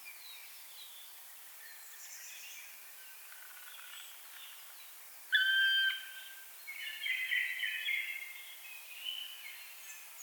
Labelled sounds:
Black Woodpecker (Dryocopus martius)